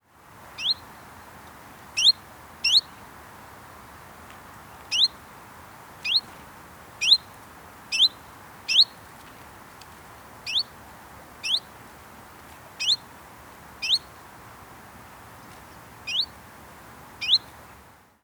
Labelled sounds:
Common Chiffchaff (Phylloscopus collybita)
- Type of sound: call
- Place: Gemeinde Schlins (near Schlins), Feldkirch, Vorarlberg, Austria
- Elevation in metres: 500
- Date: 2022-10-02 14:00
- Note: unattended recording, 3 Chiffchaffs in a small shrub (Rosa canina) along a creek, feeding on insects for several minutes, recorder on the ground beneath the shrub